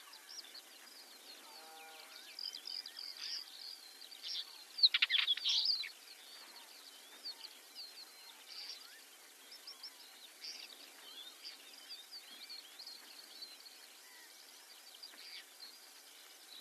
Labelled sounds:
Northern Wheatear (Oenanthe oenanthe)
- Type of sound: song